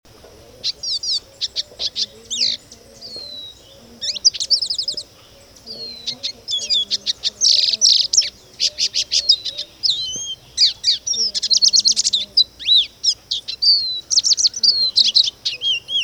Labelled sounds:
Lesser Goldfinch (Spinus psaltria)
- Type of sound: song
- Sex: male
- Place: Predio San Miguel - Elías, Huila, Colombia
- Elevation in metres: 1300
- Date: 2022-01-08 07:30